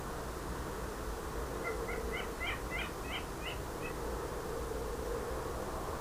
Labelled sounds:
Long-eared Owl (Asio otus)
- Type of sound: alarm call
- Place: Neu Wulmstorf (Harburg, Niedersachsen), Germany
- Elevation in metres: 10
- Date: 2022-03-09 23:42